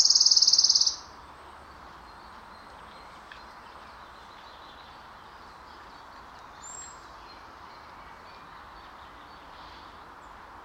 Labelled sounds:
Wood Warbler (Phylloscopus sibilatrix)
- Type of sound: song